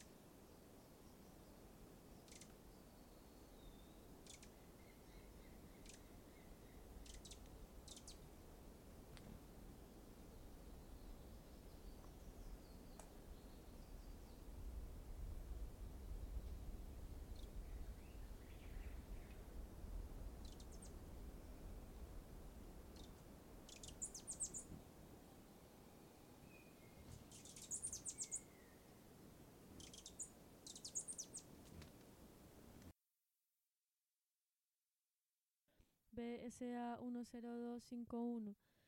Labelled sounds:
Tyrian Metaltail (Metallura tyrianthina)
- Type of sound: song